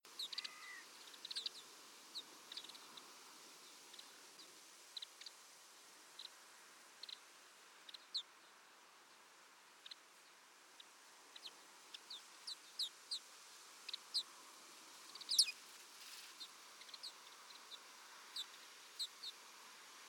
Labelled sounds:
Lapland Longspur (Calcarius lapponicus)
- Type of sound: flight call
- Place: Vicq-sur-Mer, Manche, Normandie, France
- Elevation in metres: 0
- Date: 2020-10-23 17:00